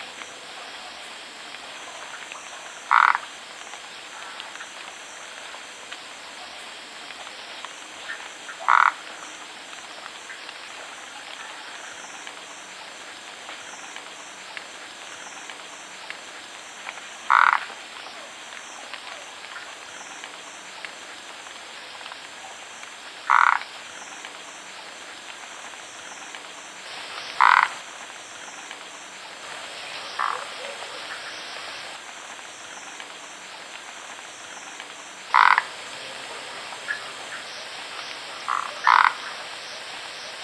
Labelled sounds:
Phyllomedusa burmeisteri
- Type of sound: territorial call